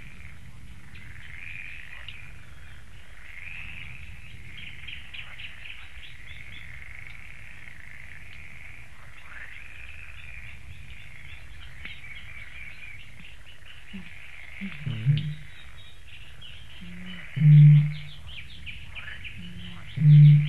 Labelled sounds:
Eurasian Bittern (Botaurus stellaris)
- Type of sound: song